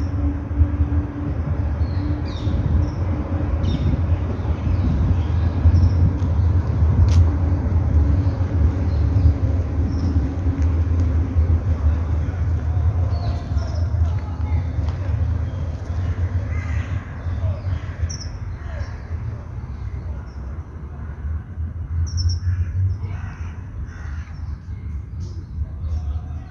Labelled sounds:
Dunnock (Prunella modularis)